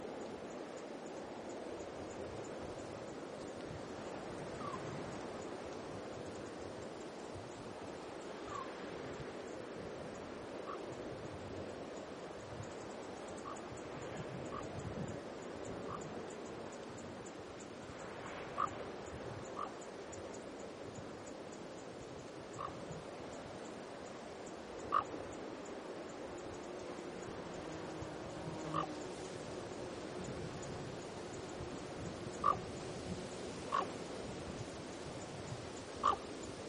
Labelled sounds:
Northern Raven (Corvus corax)
- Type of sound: call
- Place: Douglas River, Alaska, United States
- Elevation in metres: 8
- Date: 2016-08-02
- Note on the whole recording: Site located on the southern coast of Kamishak Bay near the mouth of Douglas River. Located about 88 meters from the back shore, which is then another 30 - 90 meters from the surf zone. Low bluffs ring the site to the east and southeast at about 1.3 km distance. Viereck Class III.B.2.b. Mesic Herbaceous Fireweed